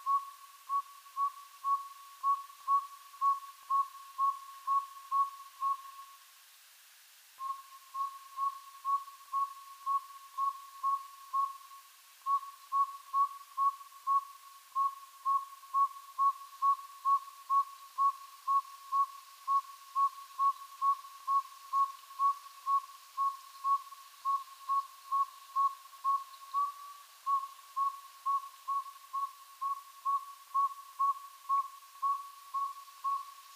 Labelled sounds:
Northern Saw-whet Owl (Aegolius acadicus)